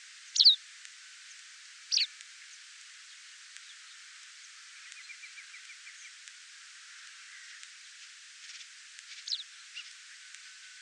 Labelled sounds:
Tawny Pipit (Anthus campestris)